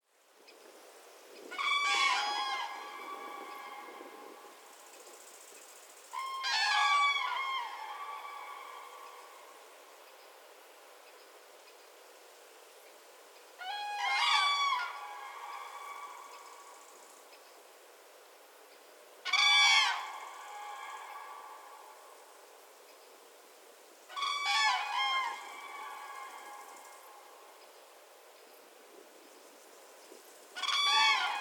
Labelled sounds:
Common Crane (Grus grus)
- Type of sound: call
- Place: Gmina Krzemieniewo (near Bojanice), leszczyński, Wielkopolskie, Poland
- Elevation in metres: 80
- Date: 2021-08-05 11:15